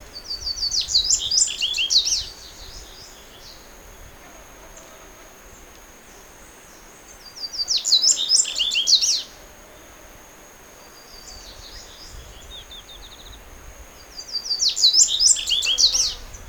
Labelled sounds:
Yellow-bellied Seedeater (Sporophila nigricollis)
- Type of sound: song
- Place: Bosque La Meseta, Vereda San José de Suaita, Suaita, Santander, Colombia
- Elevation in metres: 1800
- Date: 2014-07-03 11:25